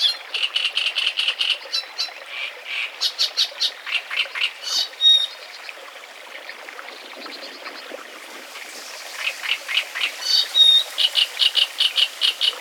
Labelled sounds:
Great Reed Warbler (Acrocephalus arundinaceus)
- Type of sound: song